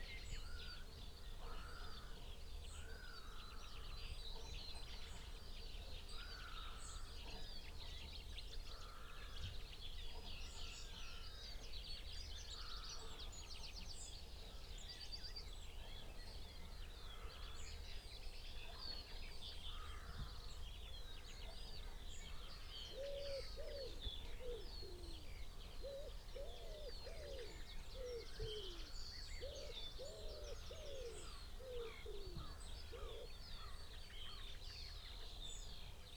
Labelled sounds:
Willow Warbler (Phylloscopus trochilus)